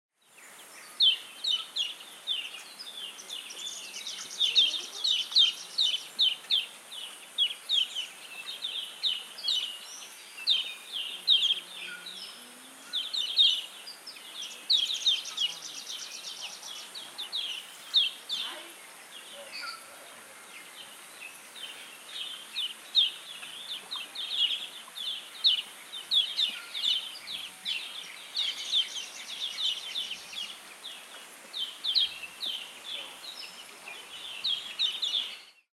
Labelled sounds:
Yellow-throated White-eye (Zosterops metcalfii)
- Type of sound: Call
- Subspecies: exiguus
- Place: Kaitare'ei, Kunua District, Autonomous Region of Bougainville, Papua New Guinea
- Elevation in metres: 730
- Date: 2019-10-25 16:30